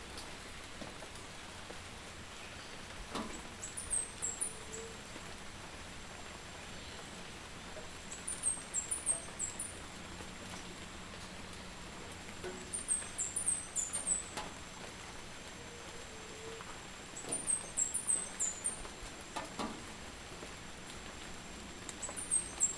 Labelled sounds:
Orange-billed Sparrow (Arremon aurantiirostris)
- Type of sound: song